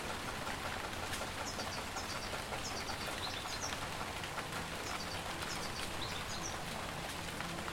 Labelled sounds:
European Goldfinch (Carduelis carduelis)
- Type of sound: song
- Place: Tarragonès (near Cambrils), Tarragona, Catalunya, Spain
- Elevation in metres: 30
- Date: 2020-05-25 09:30